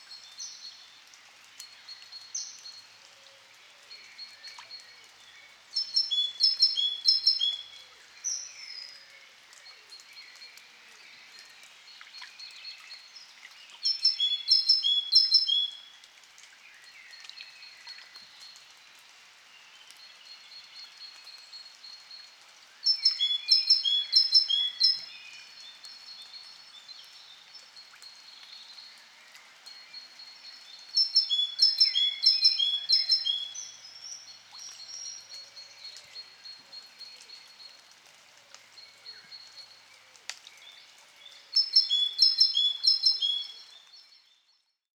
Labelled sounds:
Great Tit (Parus major)
- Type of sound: song